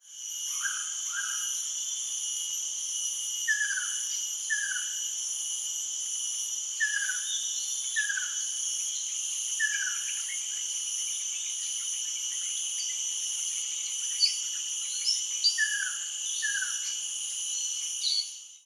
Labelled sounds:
Ruddy Kingfisher (Halcyon coromanda)
- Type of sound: song
- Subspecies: minor
- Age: adult
- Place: Johor Bahru District (near Johor Bahru), Johor, Malaysia
- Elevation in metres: 0
- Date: 2023-02-18 09:30